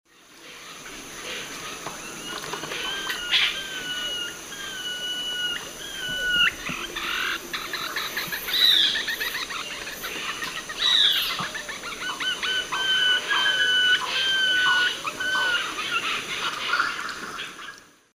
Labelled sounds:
Long-billed Woodcreeper (Nasica longirostris)
- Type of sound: call, song
- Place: Orellana: 'Yuturi Lodge', s-bank Río Napo, Ecuador
- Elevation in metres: 220